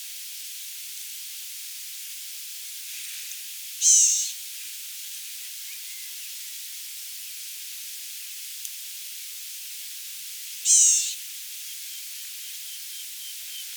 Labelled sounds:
Black-capped Gnatcatcher (Polioptila nigriceps)
- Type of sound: call
- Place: Topolobampo, Ahome, Sinaloa, Mexico
- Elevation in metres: 40
- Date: 2020-06-03 07:00